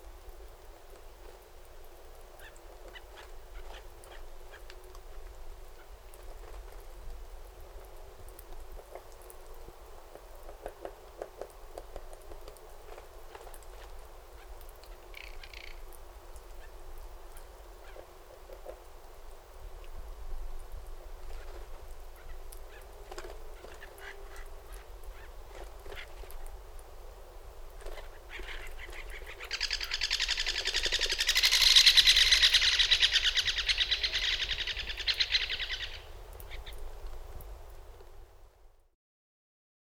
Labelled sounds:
Great Spotted Woodpecker (Dendrocopos major)
- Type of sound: call